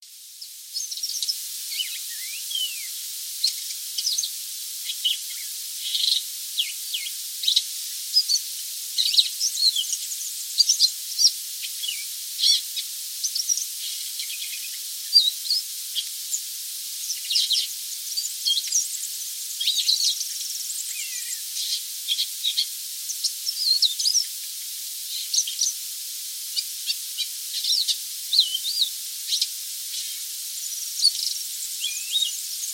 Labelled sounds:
Mocking Cliff Chat (Thamnolaea cinnamomeiventris)
- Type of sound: song
- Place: Cradock, Stormberg District, Eastern Cape, South Africa
- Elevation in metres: 1000
- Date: 2018-09-21 10:00